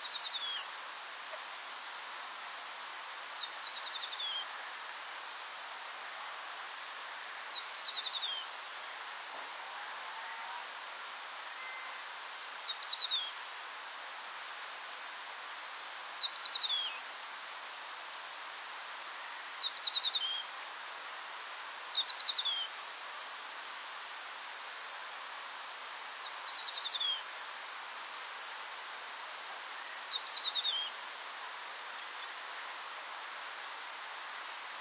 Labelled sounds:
European Robin (Erithacus rubecula)
- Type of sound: song